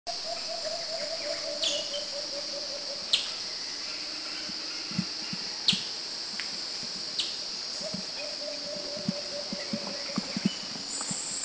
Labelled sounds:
Visayan Broadbill (Sarcophanops samarensis)
- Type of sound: call
- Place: Rajah Sikatuna NP, Bohol, Philippines
- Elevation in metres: 400
- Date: 2010-02-23 08:00